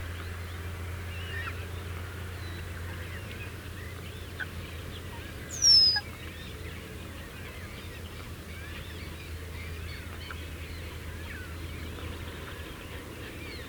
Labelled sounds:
Eurasian Penduline Tit (Remiz pendulinus)
- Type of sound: song